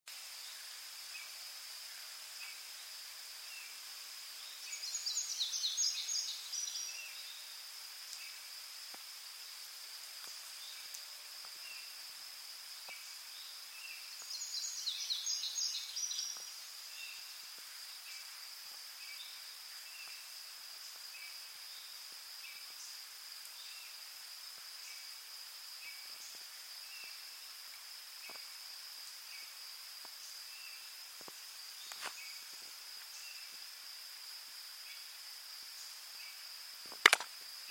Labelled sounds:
Indigo Bunting (Passerina cyanea)
- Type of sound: call, song
- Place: Jane E. Lytle Arboretum (Croton Arboretum), Croton, New York, United States
- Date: 2013-06-08 16:50